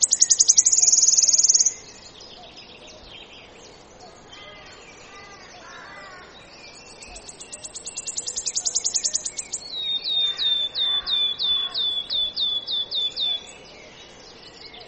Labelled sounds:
Wood Warbler (Phylloscopus sibilatrix)
- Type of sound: song